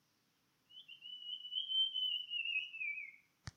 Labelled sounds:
Grey Sibia (Heterophasia gracilis)
- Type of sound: song
- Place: Mawphlang Sacred Forest, Synrang Kaban, East Khasi Hills, Meghalaya, India
- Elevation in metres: 1800
- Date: 2020-02-18 11:00
- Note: Mixed upland evergreen primary forest